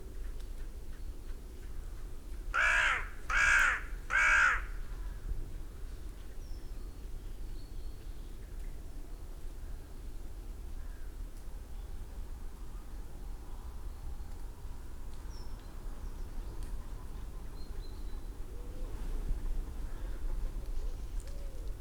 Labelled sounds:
Carrion Crow (Corvus corone)
- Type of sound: call
- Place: Ryedale District (near Helperthorpe), North Yorkshire, England, United Kingdom
- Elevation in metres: 80
- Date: 2012-01-28 08:34
- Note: Carrion crow call ... not filtered ... parabolic